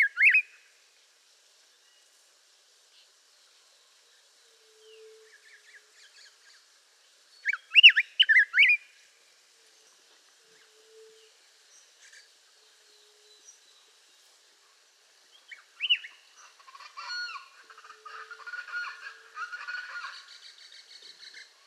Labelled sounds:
Yellow Grosbeak (Pheucticus chrysopeplus)
- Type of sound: song